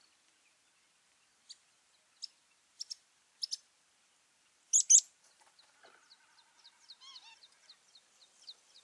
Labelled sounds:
Meadow Pipit (Anthus pratensis)
- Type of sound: call
- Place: Lawki Swamp, Biebrza NP, Gm. Trzcianne, moniecki, podlaskie, Poland
- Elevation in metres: 100
- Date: 2020-06-19 7:25
- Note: automatic record